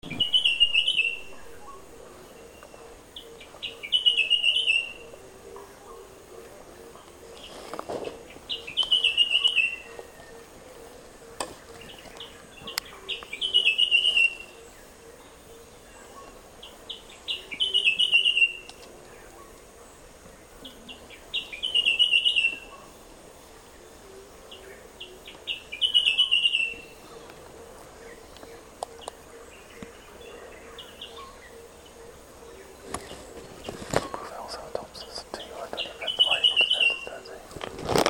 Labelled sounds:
Puvel's Illadopsis (Illadopsis puveli)
- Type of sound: song
- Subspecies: puveli
- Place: Ghana Atewa, Eastern, Ghana
- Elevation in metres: 190
- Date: 2013-04-25 07:00